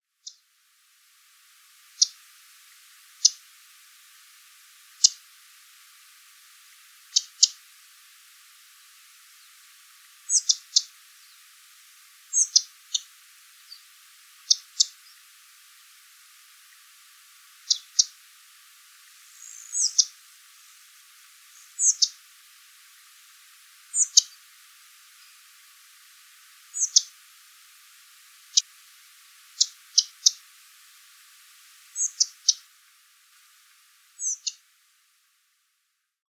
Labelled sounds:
Spotted Flycatcher (Muscicapa striata)
- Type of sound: call
- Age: adult
- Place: City of Matlosana (near Klerksdorp), Southern DC, North West, South Africa
- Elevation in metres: 1400
- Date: 2021-04-01 08:30